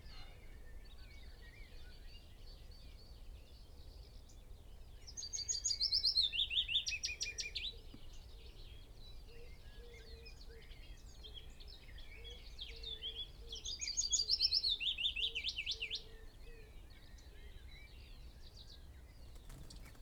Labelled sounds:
Willow Warbler (Phylloscopus trochilus)
- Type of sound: song